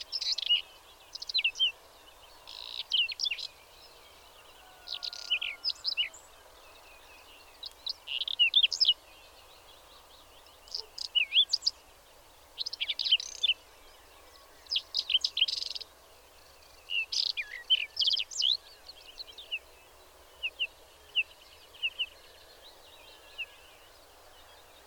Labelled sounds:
Whinchat (Saxicola rubetra)
- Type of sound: song